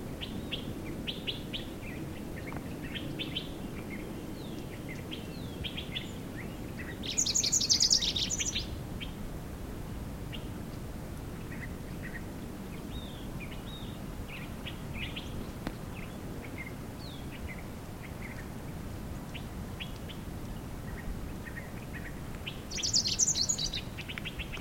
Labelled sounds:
Rufous-crowned Sparrow (Aimophila ruficeps)
- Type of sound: song